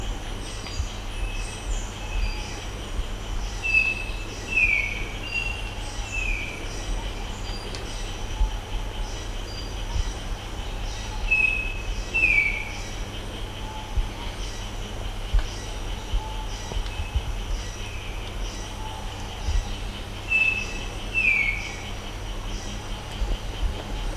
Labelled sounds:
Chestnut-backed Antbird (Poliocrania exsul)
- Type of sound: song
- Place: Bilsa Research Station, Ecuador
- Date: 2002-09-08 09:03
- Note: Perch height <1 m. Distance to mike: 15 m. three two-note songs. Habitat: Evergreen foothill forest. Ref: EC05A133